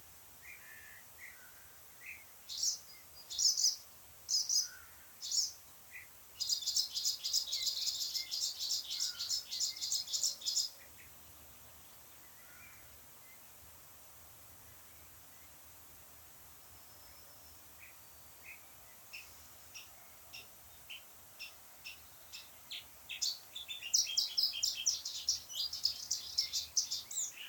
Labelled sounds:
Marsh Warbler (Acrocephalus palustris)
- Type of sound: song
- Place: Therwil, District d'Arlesheim, Bâle-Campagne, Switzerland
- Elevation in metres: 340
- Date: 2021-06-02 07:00